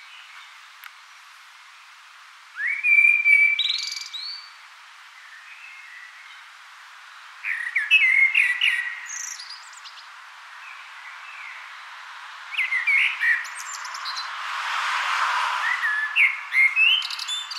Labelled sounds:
Common Blackbird (Turdus merula)
- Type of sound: song